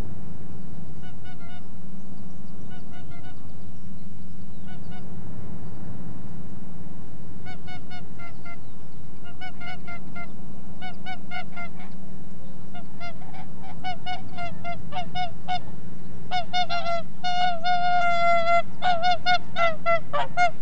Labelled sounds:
Whooper Swan (Cygnus cygnus)
- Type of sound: flight call